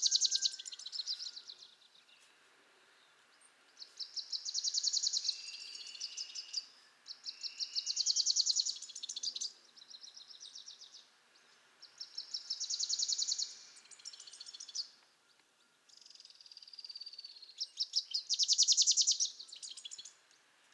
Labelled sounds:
Rufous-capped Warbler (Basileuterus rufifrons)